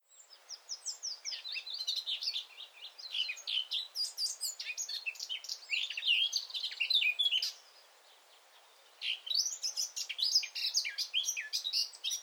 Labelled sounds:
Eurasian Blackcap (Sylvia atricapilla)
- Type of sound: song
- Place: Underhill Farm, Peak National Park, Staffordshire, England, United Kingdom
- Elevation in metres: 340
- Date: 2019-04-22 11:30